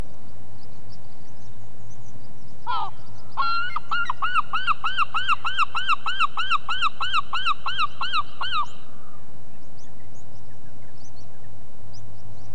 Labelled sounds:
European Herring Gull (Larus argentatus)
- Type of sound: call
- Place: Ballyvoge, Cork, County Cork, Ireland
- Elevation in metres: 50
- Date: 2021-09-28 08:00